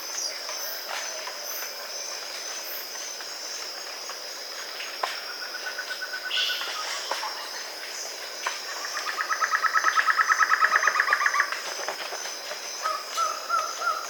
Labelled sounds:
Amazonian Antshrike (Thamnophilus amazonicus)
- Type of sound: song